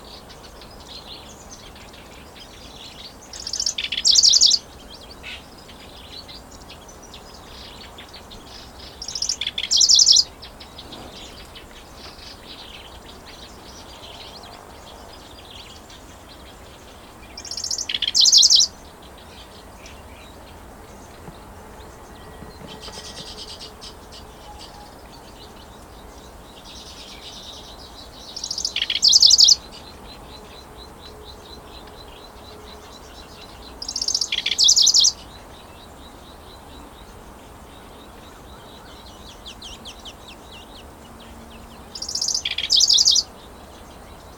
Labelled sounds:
Pallas's Grasshopper Warbler (Helopsaltes certhiola)
- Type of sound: song, subsong
- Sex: male
- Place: Lat Krabang, Thailand
- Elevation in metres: 0
- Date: 2020-05-02 07:30